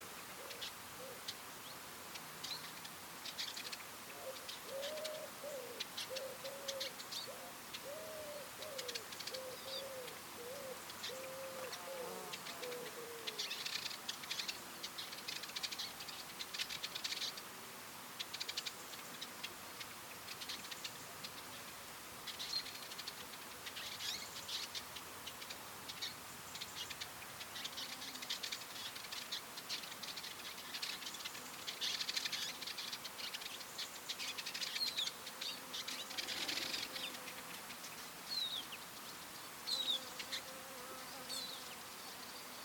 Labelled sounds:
Eurasian Siskin (Spinus spinus)
- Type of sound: call, flight call
- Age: adult
- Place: Córdoba (near Santa María de Trassierra), Córdoba, Andalucía, Spain
- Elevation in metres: 360
- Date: 2022-11-02
- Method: in the hand
- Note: Hábitat de bosque mediterráneo variado alternado con praderas y también una fuente que forma un charco donde beben las aves